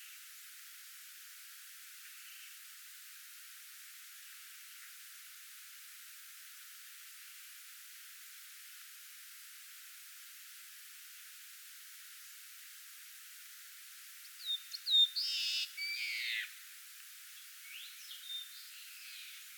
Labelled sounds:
Long-tailed Meadowlark (Leistes loyca)
- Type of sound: song